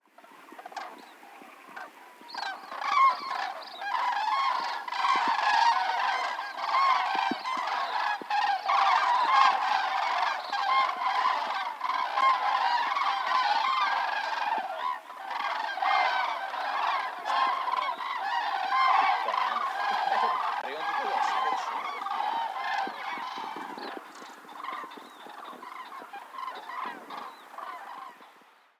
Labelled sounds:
Common Crane (Grus grus)
- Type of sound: flight call
- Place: Torre di avvistamento Oasi Zavelea, Provincia di Ferrara, Emilia-Romagna, Italy
- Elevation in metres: 0
- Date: 2021-12-28 16:50